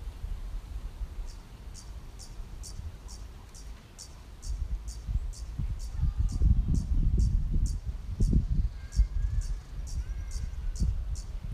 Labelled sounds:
Lesser Violetear (Colibri cyanotus)
- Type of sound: song